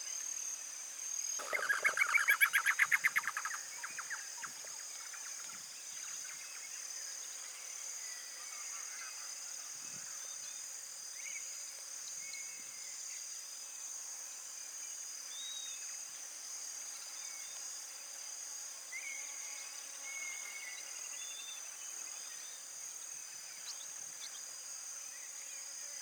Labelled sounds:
Chotoy Spinetail (Schoeniophylax phryganophilus)
- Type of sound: song